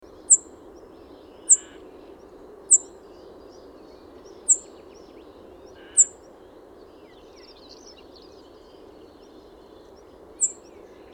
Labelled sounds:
Cirl Bunting (Emberiza cirlus)
- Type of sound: call, song
- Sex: male
- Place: Forêt Domaniale des Trois Pignons (near Arbonne-la-Forêt), Seine-et-Marne, Île-de-France, France
- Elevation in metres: 70
- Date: 2016-04-02 11:30
- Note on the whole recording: A perched male